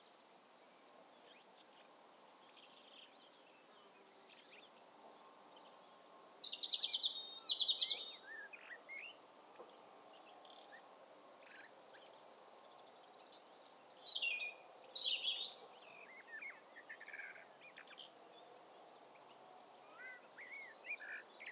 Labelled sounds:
European Robin (Erithacus rubecula)
- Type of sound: song